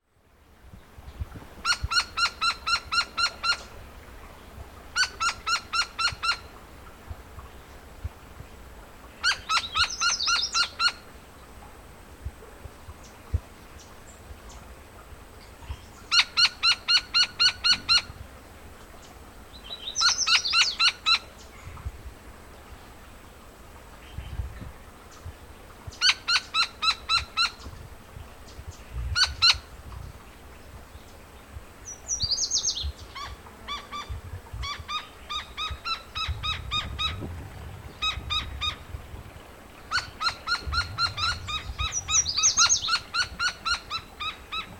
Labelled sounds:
Gila Woodpecker (Melanerpes uropygialis)
- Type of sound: call
- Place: Empire Gulch, Las Cienegas NCA, Pima County, Arizona, United States
- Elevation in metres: 1400
- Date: 2021-05-12 09:40
- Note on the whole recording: Female on target, closer to the mic